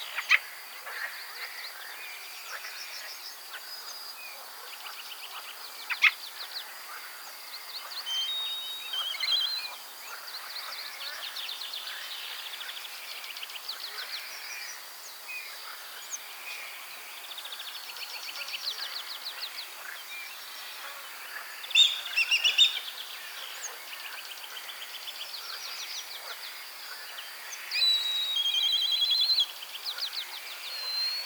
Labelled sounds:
Black Kite (Milvus migrans)